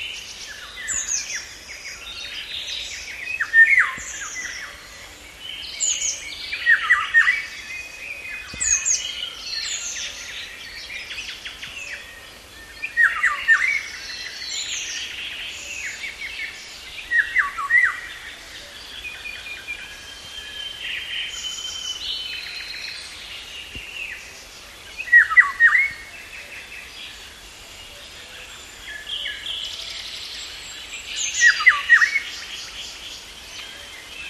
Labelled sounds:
Eurasian Golden Oriole (Oriolus oriolus)
- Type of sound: song